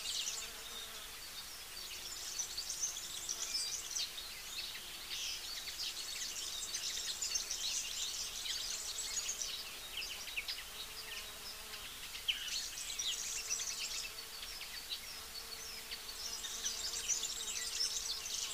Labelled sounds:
Common Linnet (Linaria cannabina)